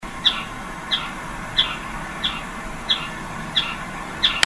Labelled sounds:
Puna Tapaculo (Scytalopus simonsi)
- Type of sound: song
- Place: Abra Malaga (polilepys forest), Peru
- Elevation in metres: 3500
- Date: 2011-10-13 08:00